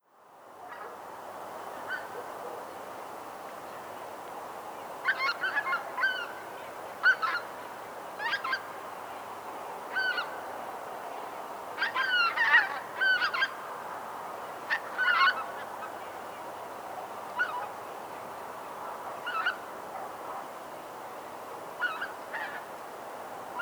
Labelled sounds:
Greater White-fronted Goose (Anser albifrons)
- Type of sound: nocturnal flight call
- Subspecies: albifrons
- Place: Tartu, Tartu City, Tartu maakond, Estonia
- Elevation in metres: 70
- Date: 2020-03-25 21:00